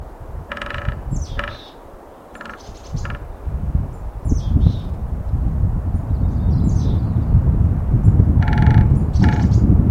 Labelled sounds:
Williamson's Sapsucker (Sphyrapicus thyroideus)
- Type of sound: drumming
- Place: Throop Peak Trail, Angeles National Forest, Los Angeles County, California, United States
- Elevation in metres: 2600
- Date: 2017-04-28 15:13